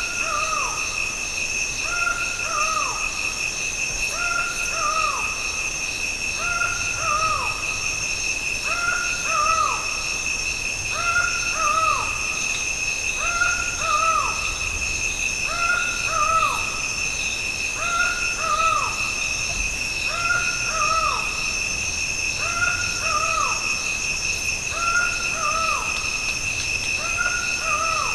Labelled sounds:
Laughing Falcon (Herpetotheres cachinnans)
- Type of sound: song